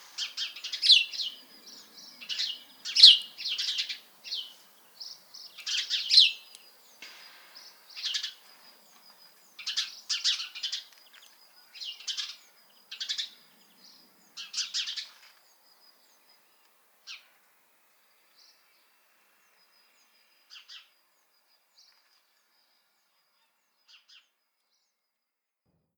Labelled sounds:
House Sparrow (Passer domesticus)
- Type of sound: song